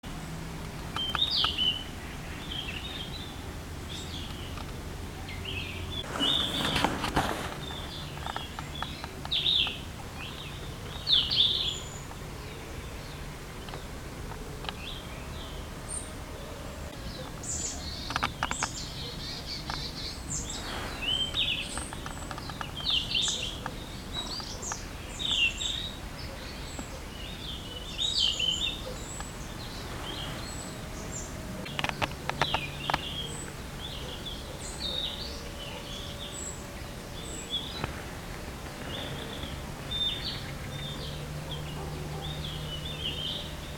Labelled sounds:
Yellow-rumped Flycatcher (Ficedula zanthopygia)
- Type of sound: call, song
- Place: Vadimovka, Chernigovskiy rayon, Primorskiy kray, Russian Federation
- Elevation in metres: 70
- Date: 2016-06-24 08:30